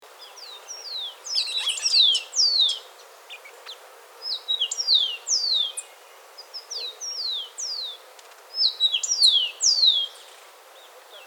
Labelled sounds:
Rufous-collared Sparrow (Zonotrichia capensis)
- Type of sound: song
- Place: Sendero Los Quetzales, Chiriqui Province, Panama
- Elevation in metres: 2300
- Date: 2009-03-22 10:50